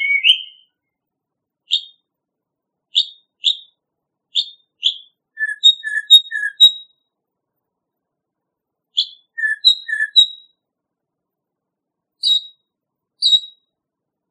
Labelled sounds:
Northern Mockingbird (Mimus polyglottos)
- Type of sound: call